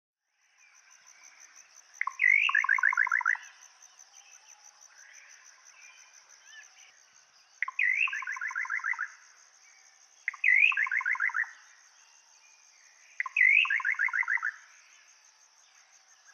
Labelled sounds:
Little Nightjar (Setopagis parvula)
- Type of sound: song
- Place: North-east of Taco Pozo, Chaco, Argentina
- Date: 2013-10-22 19:00